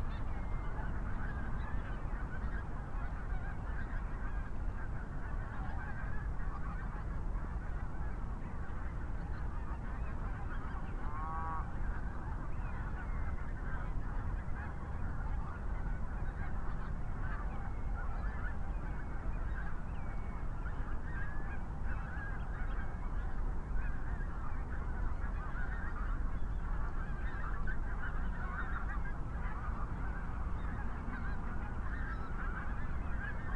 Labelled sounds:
Pink-footed Goose (Anser brachyrhynchus)